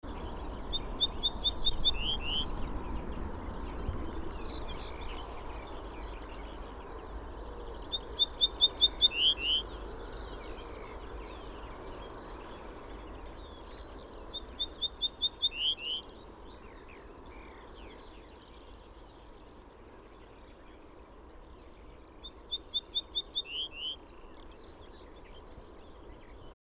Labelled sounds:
Ortolan Bunting (Emberiza hortulana)
- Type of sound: song
- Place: Uppsala, Uppsala, Uppsala County, Sweden
- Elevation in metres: 20
- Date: 2023-05-31 07:30